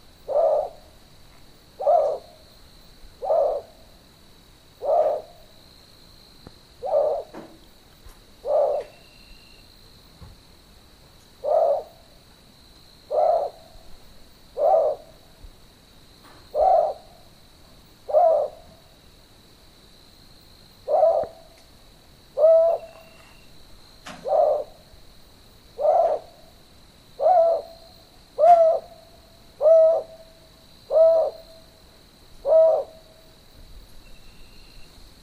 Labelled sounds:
Rufous-banded Owl (Strix albitarsis)
- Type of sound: call